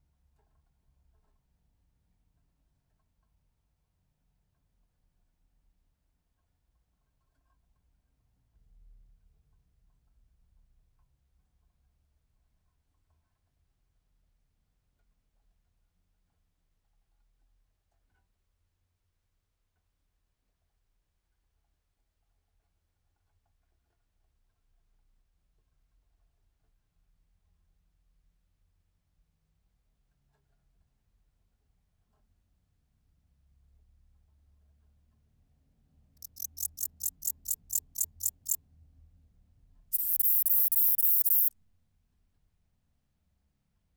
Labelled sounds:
Apennine Saddle Bush-cricket (Ephippiger perforatus)
- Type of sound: calling song